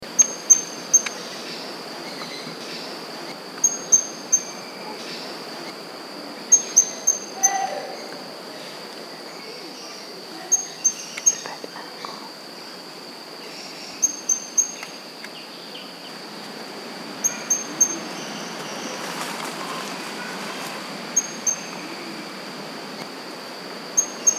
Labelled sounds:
Damar Flycatcher (Ficedula henrici)
- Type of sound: call
- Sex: male
- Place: Wulur, Damar Island, Southwest Maluku, Indonesia
- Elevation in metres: 320
- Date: 2013-10-25 09:14
- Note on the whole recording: Probably the same male as XC156537. These birds were in tall forest in good condition. This track edited to remove noise of camera shutters